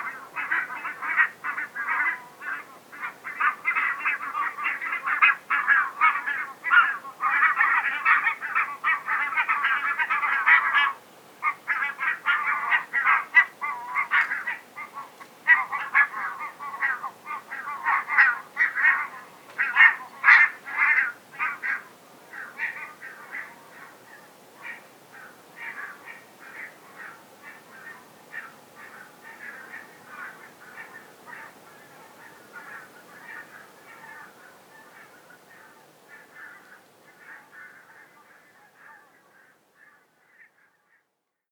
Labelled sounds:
Barnacle Goose (Branta leucopsis)
- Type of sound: flight call